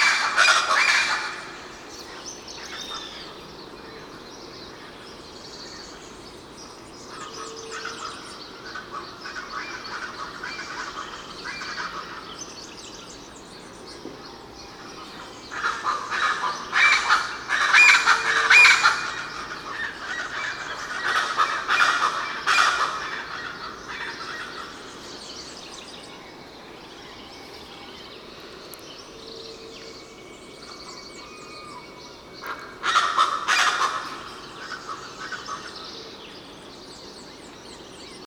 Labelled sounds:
Scaled Chachalaca (Ortalis squamata)
- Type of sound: song